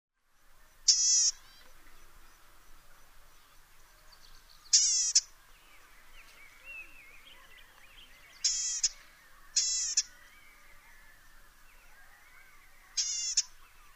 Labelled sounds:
Rock-loving Cisticola (Cisticola emini)
- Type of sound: call
- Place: Tongo Hills, Upper East, Ghana
- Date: 2022-03-15 06:30